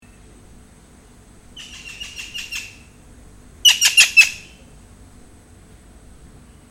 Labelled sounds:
Blue-breasted Kingfisher (Halcyon malimbica)
- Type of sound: alarm call, flight call
- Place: Mangrove adyacent to the hotel, Hotel Gites de Kribi, Cameroon
- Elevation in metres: 30
- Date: 2019-03-21 15:00
- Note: I saw a male flying very rapidly while I was recording birds. I consider that is an alarm call. Recording distance was 1 meter or less